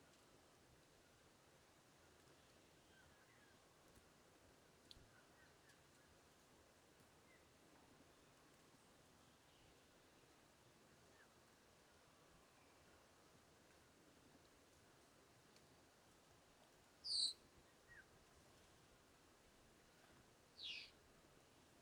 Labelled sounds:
Spotted Forktail (Enicurus maculatus)
- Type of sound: call